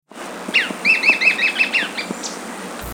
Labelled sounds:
Black-capped Piprites (Piprites pileata)
- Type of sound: song
- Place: Itatiaia NP, Tres Picos trail, RJ, Brazil
- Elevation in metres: 1200
- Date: 2006-07-26 09:00
- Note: The bird (male) was emitting espontaneus songs, however this song is an answer to its own recorded voice (play back). No differences between pre-play back voices and the answers existed